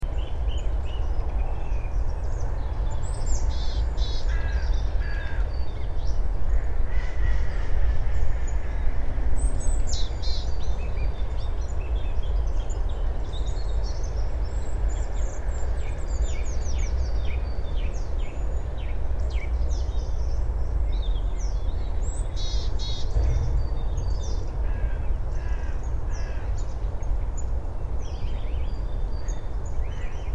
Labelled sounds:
Willow Tit (Poecile montanus)
- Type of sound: alarm call
- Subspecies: kleinschmidti
- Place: Bagmere Nature Reserve, Cheshire, United Kingdom
- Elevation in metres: 80
- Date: 2018-02-19 16:30